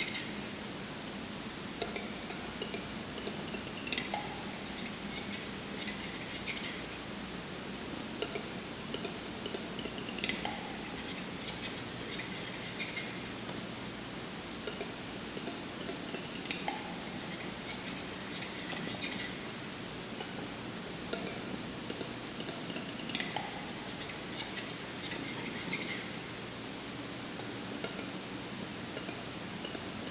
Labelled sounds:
Western Capercaillie (Tetrao urogallus)
- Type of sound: song